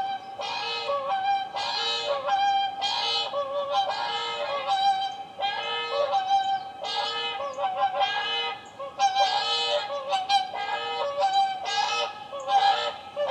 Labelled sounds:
Whooper Swan (Cygnus cygnus)
- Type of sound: call